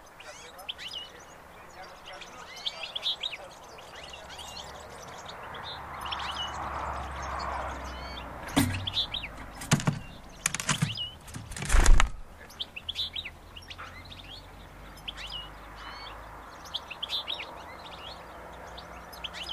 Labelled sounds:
European Goldfinch (Carduelis carduelis)